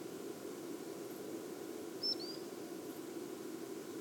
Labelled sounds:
Common Sandpiper (Actitis hypoleucos)
- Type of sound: flight call
- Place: Orp-Jauche, Brabant Wallon, Wallonie, Belgium
- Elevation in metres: 100
- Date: 2021-09-04 04:56